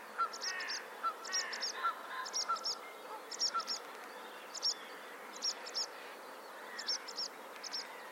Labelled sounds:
Barn Swallow (Hirundo rustica)
- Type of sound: flight call
- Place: Harelbeke, West Flanders, Flanders, Belgium
- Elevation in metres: 10
- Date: 2015-04-05 07:30